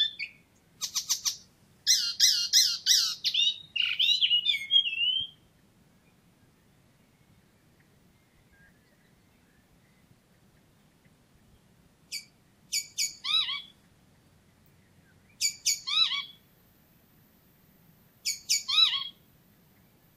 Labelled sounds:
Icterine Warbler (Hippolais icterina)
- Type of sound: song